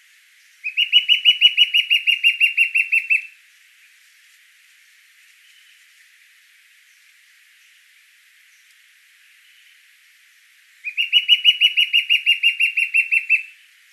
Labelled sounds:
Western Fire-eye (Pyriglena maura)
- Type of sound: song